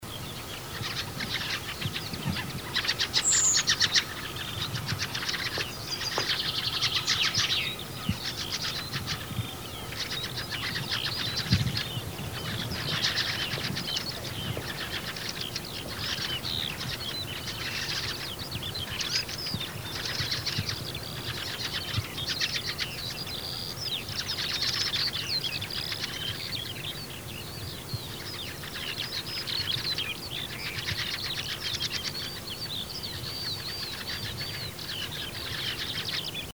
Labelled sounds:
Fieldfare (Turdus pilaris)
- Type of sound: call
- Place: Samsø, Denmark
- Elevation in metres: 15
- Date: 1983-04-22
- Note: Tape ref. A_174-187